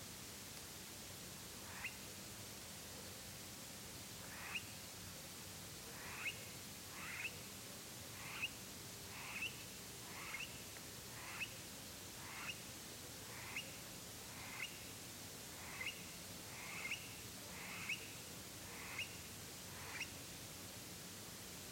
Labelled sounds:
Eurasian Stone-curlew (Burhinus oedicnemus)